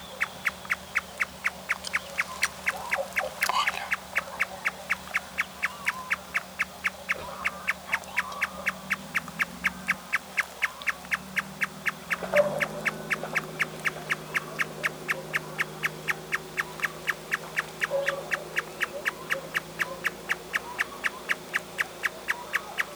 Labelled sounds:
Marsh Tapaculo (Scytalopus iraiensis)
- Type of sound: canto